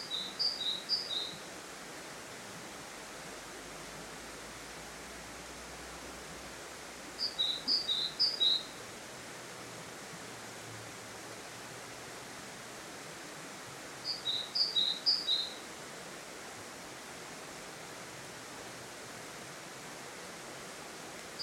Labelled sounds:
Great Tit (Parus major)
- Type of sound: song